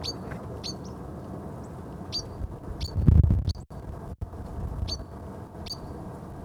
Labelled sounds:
Harris's Sparrow (Zonotrichia querula)
- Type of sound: call
- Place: 1 (near Shreveport), Caddo Parish, Louisiana, United States
- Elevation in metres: 50
- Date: 2014-12-07 15:32
- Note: Only 1 bird observed- probable male. Two-to 3 here on an earlier occasion. Good distance from usual loc. near n end